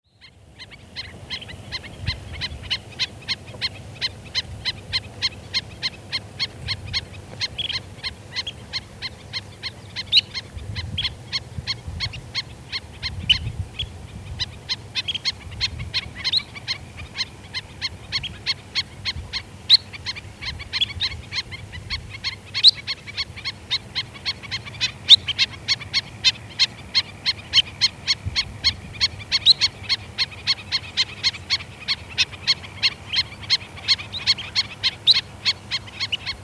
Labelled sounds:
Wilson's Plover (Charadrius wilsonia)
- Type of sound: call
- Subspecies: beldingi
- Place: El Oro: Puerto Pitahaya, Ecuador
- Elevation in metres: 0
- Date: 2002-08-02 7:35